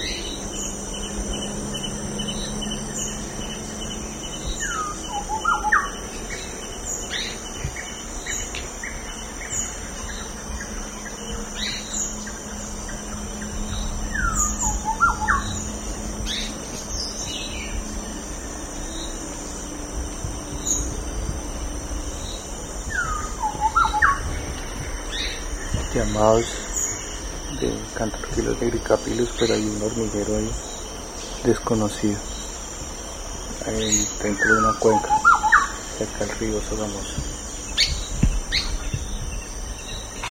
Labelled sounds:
Black-bellied Wren (Pheugopedius fasciatoventris)
- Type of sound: song